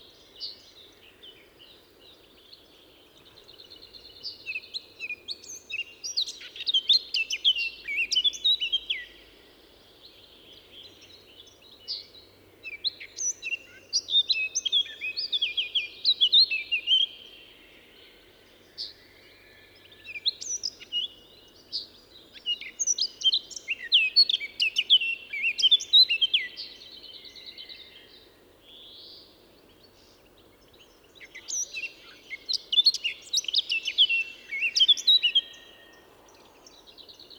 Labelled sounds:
Eurasian Blackcap (Sylvia atricapilla)
- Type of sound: song